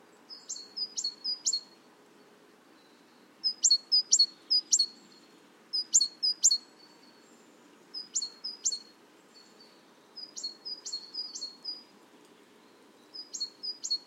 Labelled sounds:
Great Tit (Parus major)
- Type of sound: song
- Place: Verona, Verona, Veneto, Italy
- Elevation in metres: 280
- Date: 2015-03-07 11:00